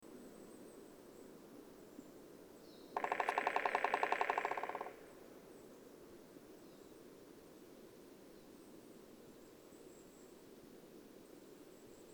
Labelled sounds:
Eurasian Three-toed Woodpecker (Picoides tridactylus)
- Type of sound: drumming
- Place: Tivedens National Park, Västergötland, Sweden
- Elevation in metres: 170
- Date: 2013-10-06 08:20